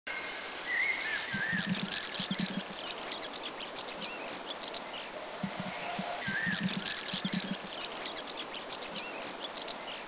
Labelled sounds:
Common House Martin (Delichon urbicum)
- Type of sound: call
- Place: Viersel, Antwerp, Flanders, Belgium
- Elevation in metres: 10
- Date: 2010-05-15 08:00